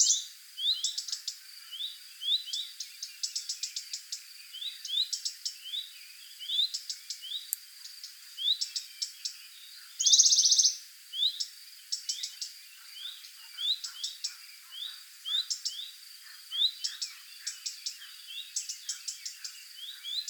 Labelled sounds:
Common Redstart (Phoenicurus phoenicurus)
- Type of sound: call